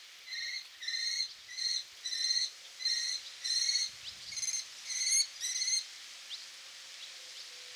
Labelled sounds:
Common Kestrel (Falco tinnunculus)
- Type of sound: call
- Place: Chassey, Côte-d'Or, Bourgogne-Franche-Comté, France
- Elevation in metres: 320
- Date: 2023-08-01 09:00
- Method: in the hand